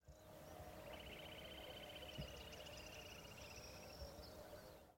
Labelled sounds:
Little Grebe (Tachybaptus ruficollis)
- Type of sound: call
- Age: adult
- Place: Alter do Chão (near Cabeço de Vide), Alter do Chão, Portalegre, Portugal
- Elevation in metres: 240
- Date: 2021-04-17 08:00